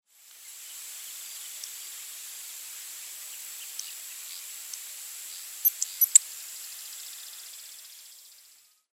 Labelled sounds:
Crested Doradito (Pseudocolopteryx sclateri)
- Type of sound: song
- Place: Estancia Caparu, Santa Cruz, Bolivia
- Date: 2005-11-28